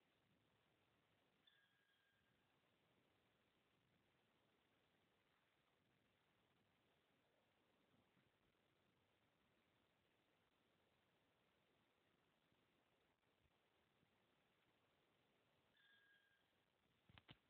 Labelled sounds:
Black Woodpecker (Dryocopus martius)
- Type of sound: call
- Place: Casali del Manco, Province of Cosenza, Calabria, Italy
- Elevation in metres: 1600
- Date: 2015-11-17 10:00
- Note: Parco nazionale della Sila - volp. (fitt. Date)